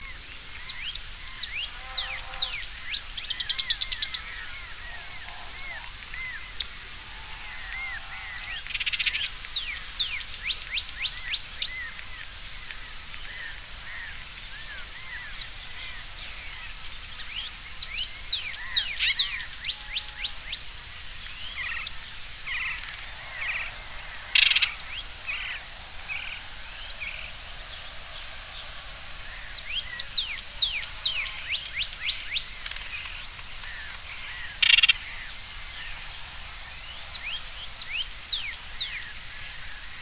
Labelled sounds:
Pyrrhuloxia (Cardinalis sinuatus)
- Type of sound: song
- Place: La Noria Road, Sinaloa, Mexico
- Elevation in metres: 0
- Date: 2002-04-05 08:00
- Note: ID certainty 90%. (Archiv. tape 146 side B track 43 seq. A)